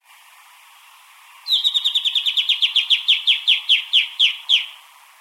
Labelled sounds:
White-bellied Antbird (Myrmeciza longipes)
- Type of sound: song
- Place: Metropolitan Natural Park, Panama City, Panama
- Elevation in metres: 100
- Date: 2011-04-18 15:30